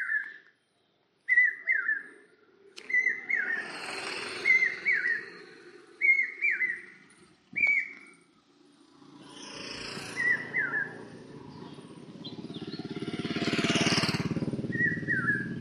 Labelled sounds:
Common Hawk-Cuckoo (Hierococcyx varius)